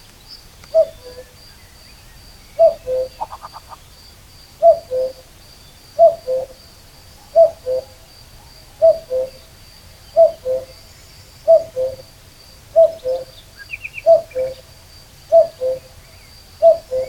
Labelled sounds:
Common Cuckoo (Cuculus canorus)
- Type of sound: song